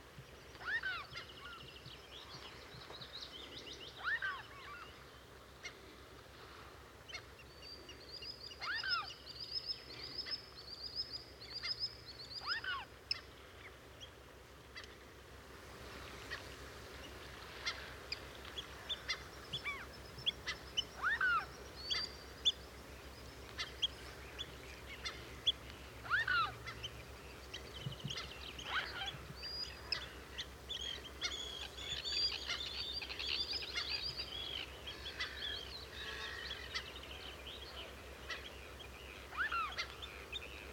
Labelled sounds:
Mute Swan (Cygnus olor)
- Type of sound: call
- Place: Slyngskvalpen, Sundsvall, Västernorrlands län, Sweden
- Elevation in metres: 0
- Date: 2021-06-20 19:00
- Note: slight high-pass filter. Calls from a group of 20 mute swans